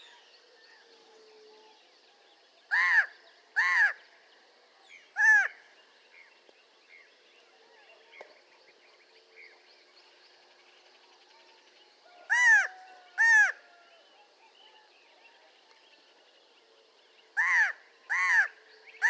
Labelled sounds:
Sinaloa Crow (Corvus sinaloae)
- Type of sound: call